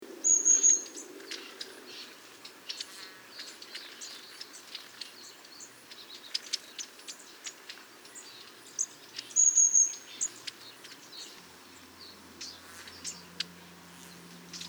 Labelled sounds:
Long-tailed Tit (Aegithalos caudatus)
- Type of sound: call
- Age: juvenile
- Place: Garmisch-Partenkirchen (near Murnau am Staffelsee), Upper Bavaria, Bavaria, Germany
- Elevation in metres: 700
- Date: 2014-07-20 06:00
- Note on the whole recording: family, adults & juvenile calling